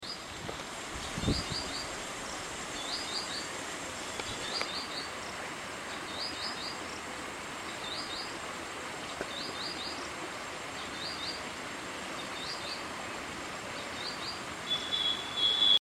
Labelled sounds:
Green Sandpiper (Tringa ochropus)
- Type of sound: call
- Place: Durgapur, Bardhaman, West Bengal, India
- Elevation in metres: 80
- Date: 2013-09-05 06:23